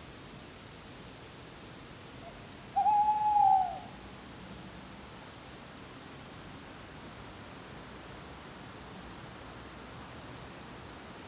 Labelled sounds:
Tawny Owl (Strix aluco)
- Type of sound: call